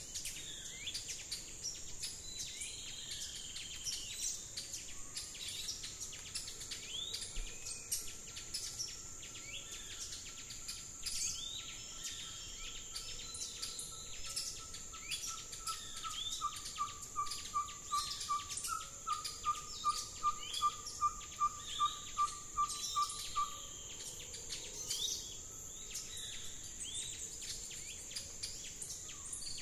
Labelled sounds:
Ferruginous Pygmy Owl (Glaucidium brasilianum)
- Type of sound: song